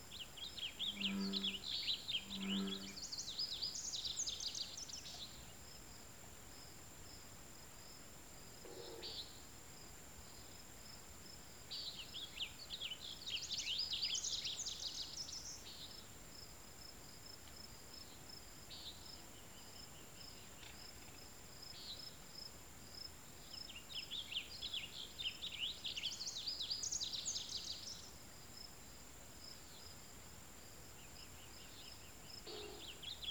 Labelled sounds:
Blue Grosbeak (Passerina caerulea)
- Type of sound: song